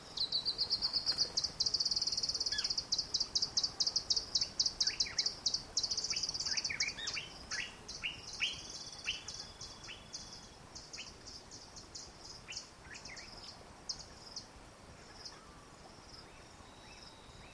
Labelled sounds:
Purple-banded Sunbird (Cinnyris bifasciatus)
- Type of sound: alarm call
- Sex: male
- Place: Brindavan River Camp, Zambezi River, Zambia
- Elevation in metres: 360
- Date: 2015-07-14 08:30
- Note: Approximately 13 males and females on flowers on bank of Zambezi river. African Goshawk calling in background